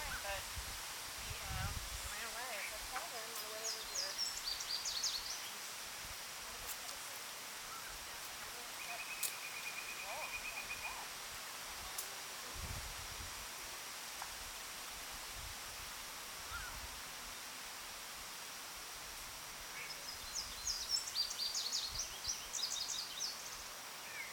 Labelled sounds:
Yellow-breasted Chat (Icteria virens)
- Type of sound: song